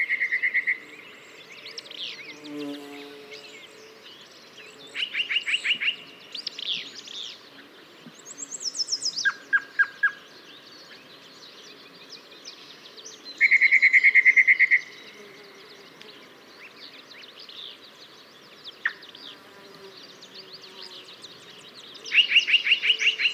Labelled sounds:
Yellow-breasted Chat (Icteria virens)
- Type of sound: song